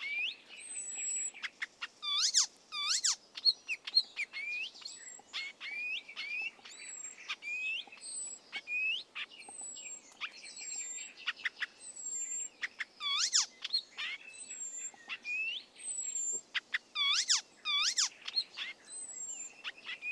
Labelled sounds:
Icterine Warbler (Hippolais icterina)
- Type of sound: song